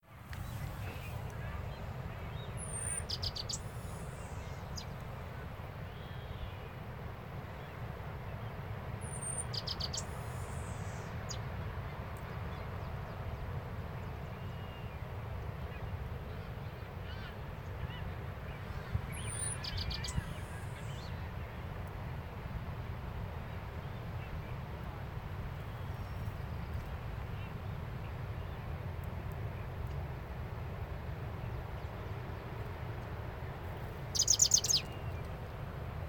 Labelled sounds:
Grey Warbler-Finch (Certhidea fusca)
- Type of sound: song
- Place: Espanola, Galápagos Islands, Ecuador
- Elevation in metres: 10
- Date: 2018-11-10 08:30